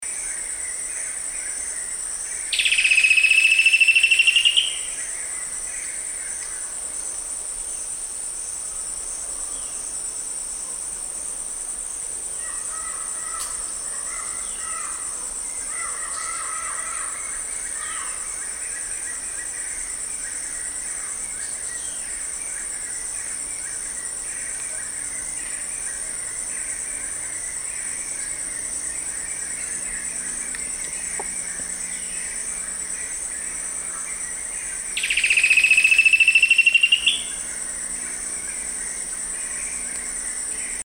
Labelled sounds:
Striped Woodcreeper (Xiphorhynchus obsoletus)
- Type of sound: call
- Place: Palestina, Baures, Itenez, Beni Department, Bolivia
- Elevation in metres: 170
- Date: 2019-12-22 17:55
- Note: Time between calls are natural